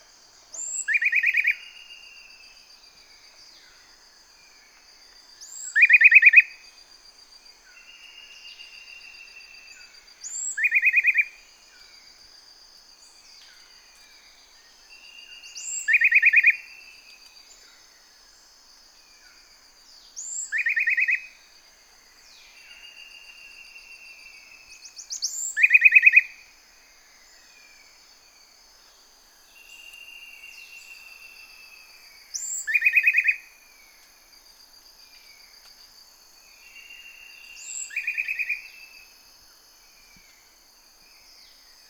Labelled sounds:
White-breasted Wood Wren (Henicorhina leucosticta)
- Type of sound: song